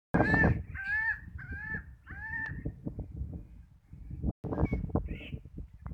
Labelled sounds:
Augur Buzzard (Buteo augur)
- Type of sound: flight call
- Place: kwakilusu, oloitoktok, Kenya
- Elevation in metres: 1400
- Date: 2018-05-16 18:07
- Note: a bird being mobbed by starlings